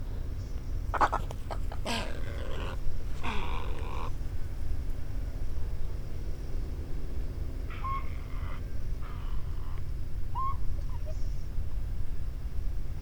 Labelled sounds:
White-faced Heron (Egretta novaehollandiae)
- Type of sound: call
- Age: adult
- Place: Tolderol, Alexandrina Council, South Australia, Australia
- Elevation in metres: 0
- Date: 2022-04-03 07:30
- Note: Short clip of two White-faced Herons interacting. (The location suffers from much noise pollution.)